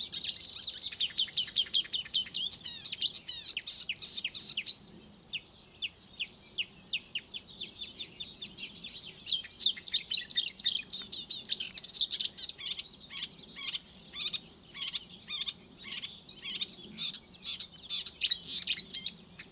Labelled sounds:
Marsh Warbler (Acrocephalus palustris)
- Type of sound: song